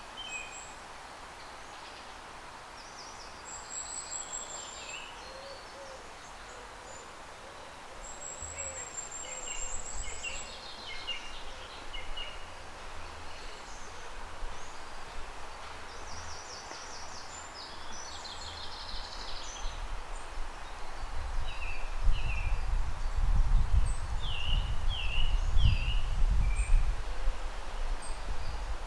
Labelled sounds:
Common Firecrest (Regulus ignicapilla)